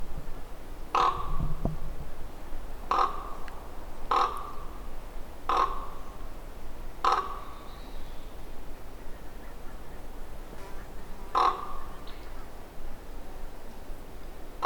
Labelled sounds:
Northern Raven (Corvus corax)
- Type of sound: call
- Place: Riguldi / Rickul, Lääne-Nigula Parish, Lääne maakond, Estonia
- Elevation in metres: 10
- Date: 2022-09-25 13:30
- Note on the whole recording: Calling from a top of a relatively tall pine tree. I did not see it while it called (only afterwards), and supposedly it did not saw me, because I was closer than the normal escaping distance of the species in the area